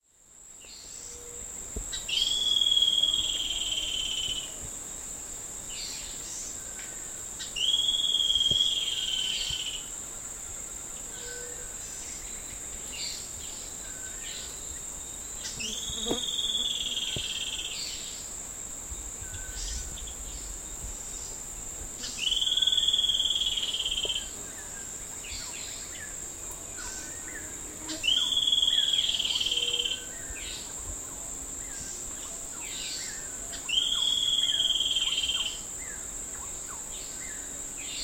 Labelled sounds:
Trilling Gnatwren (Ramphocaenus melanurus)
- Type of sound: call
- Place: La Ensenada, Costa Rica
- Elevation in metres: 10
- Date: 2015-07-19 06:30
- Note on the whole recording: Probably same individual as XC278633; was at exactly the same location but recorded on following morning. Calling in dry woodland. Not seen